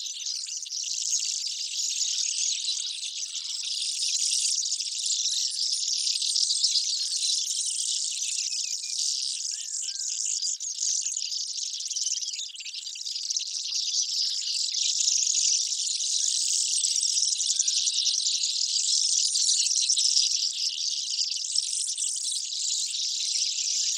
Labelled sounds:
Brewer's Sparrow (Spizella breweri)